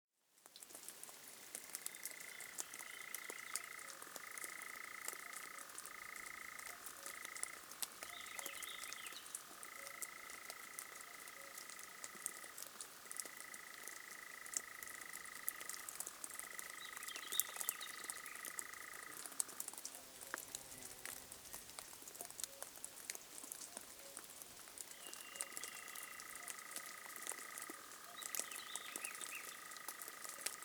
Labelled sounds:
European Nightjar (Caprimulgus europaeus)
- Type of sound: song
- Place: Khakestar, Razavi Khorasan Province, Iran
- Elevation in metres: 1800
- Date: 2022-05-02 19:35